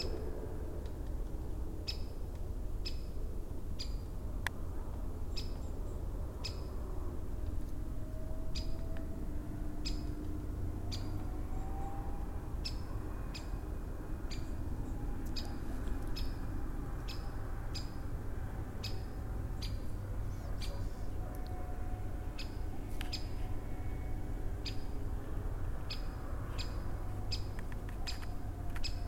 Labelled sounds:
Great Spotted Woodpecker (Dendrocopos major)
- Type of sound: call
- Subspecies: pinetorum
- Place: Casalalta, Provincia di Perugia, Umbria, Italy
- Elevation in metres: 300
- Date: 2019-12-31 11:00
- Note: Solitary bird calling close to the edge of a forest